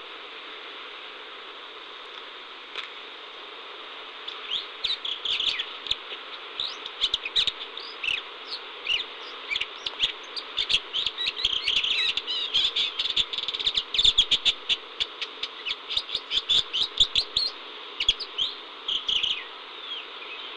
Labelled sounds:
Marsh Warbler (Acrocephalus palustris)
- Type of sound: warble